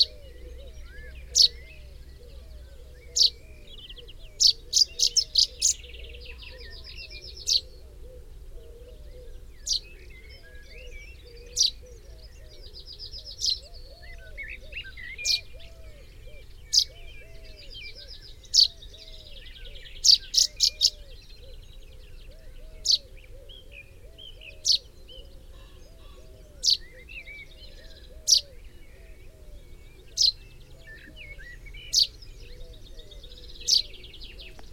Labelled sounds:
Common Chaffinch (Fringilla coelebs)